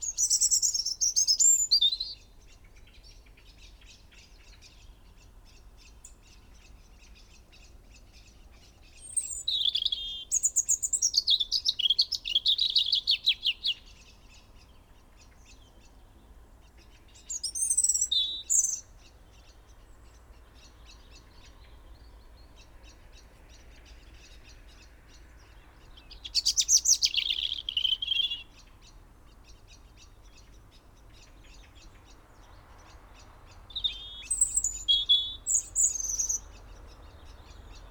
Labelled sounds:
European Robin (Erithacus rubecula)
- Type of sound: song